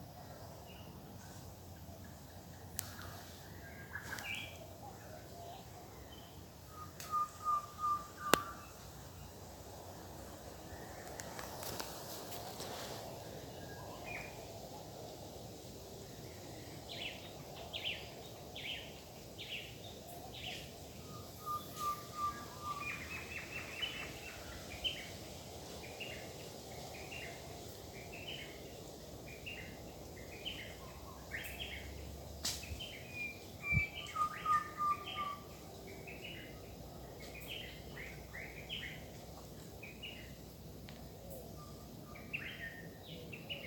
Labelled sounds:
Arafura Shrikethrush (Colluricincla megarhyncha)
- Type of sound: song